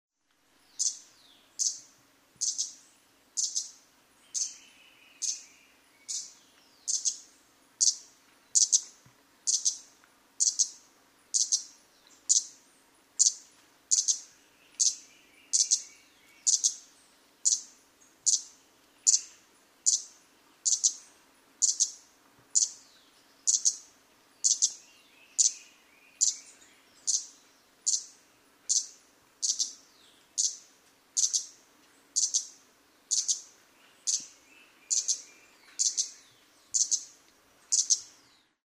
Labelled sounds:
Lesser Violetear (Colibri cyanotus)
- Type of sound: song
- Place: Chamicero del Perijá Proaves Reserve, Cesar, Colombia
- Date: 2021-11-11 17:00